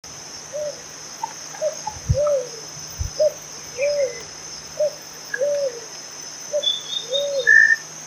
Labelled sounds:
Pale-vented Pigeon (Patagioenas cayennensis)
- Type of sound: song
- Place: Santa Rita do Novo Destino, Goiás, Chácara Jayrson, Brazil
- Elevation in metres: 500
- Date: 2018-02-07 07:50